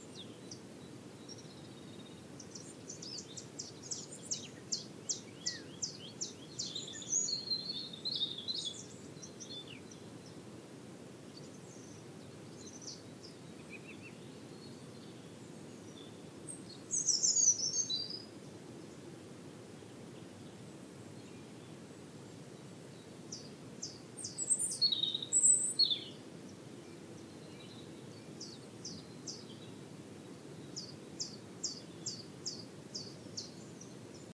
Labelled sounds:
Song Thrush (Turdus philomelos)
- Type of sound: song